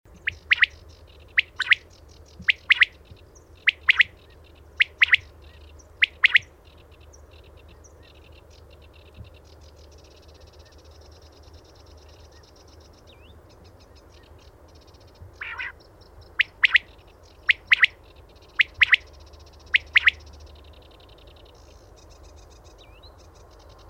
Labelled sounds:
Common Quail (Coturnix coturnix)
- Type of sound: song
- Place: Voksa, Möre og Romsdal, Norway
- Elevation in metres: 15
- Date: 2011-06-07 00:40